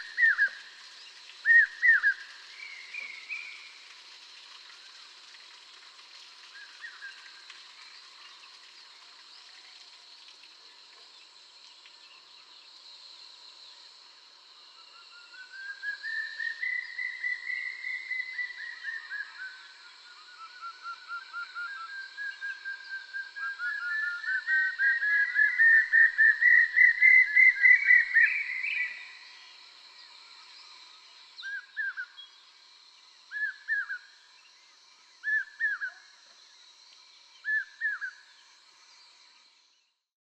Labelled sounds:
Common Hawk-Cuckoo (Hierococcyx varius)
- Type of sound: call